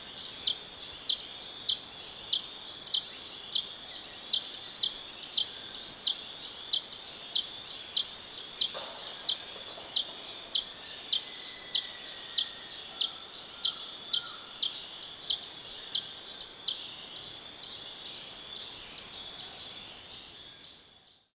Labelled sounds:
Long-tailed Hermit (Phaethornis superciliosus)
- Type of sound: song